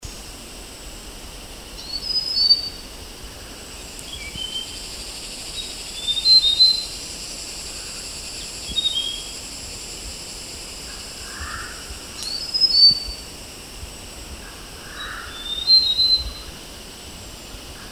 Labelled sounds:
Mountain Tailorbird (Phyllergates cucullatus)
- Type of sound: song
- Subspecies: cinereicollis
- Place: Malaysia Mount Kinabalu, Sabah, Borneo, Malaysia
- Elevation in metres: 1700
- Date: 2009-08-15